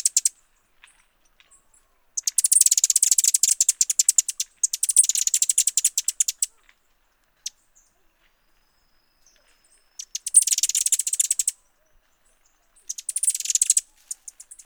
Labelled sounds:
Superciliaried Hemispingus (Thlypopsis superciliaris)
- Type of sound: song